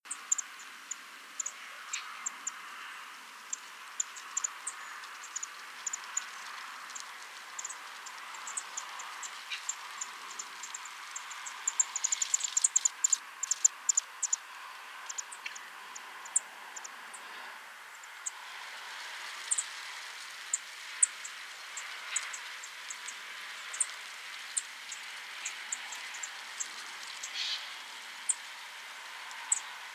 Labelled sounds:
Cirl Bunting (Emberiza cirlus)
- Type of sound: alarm call, call, flight call
- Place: Moisson, Yvelines, Île-de-France, France
- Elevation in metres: 30
- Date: 2018-11-24 09:00